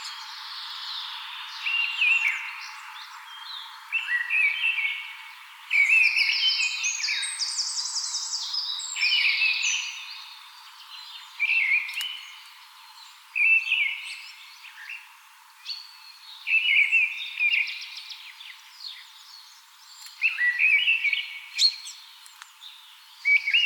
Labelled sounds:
Mistle Thrush (Turdus viscivorus)
- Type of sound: song